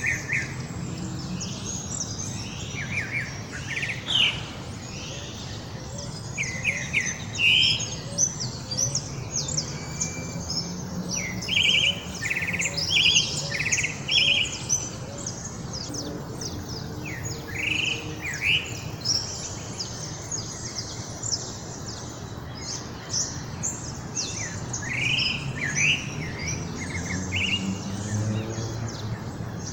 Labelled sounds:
Tropical Mockingbird (Mimus gilvus)
- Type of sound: song